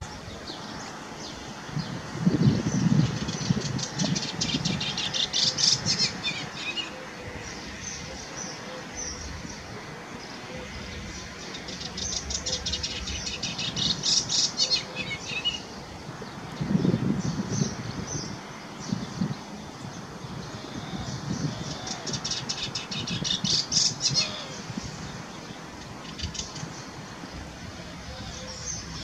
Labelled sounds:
Eastern Olivaceous Warbler (Iduna pallida)
- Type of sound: song
- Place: Biskra, Wilaya de Biskra, Algeria
- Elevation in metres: 110
- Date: 2018-05-11 08:04